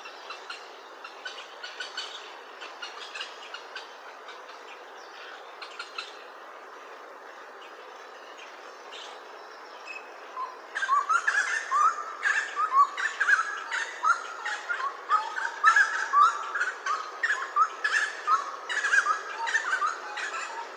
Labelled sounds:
Grey-cowled Wood Rail (Aramides cajaneus)
- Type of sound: song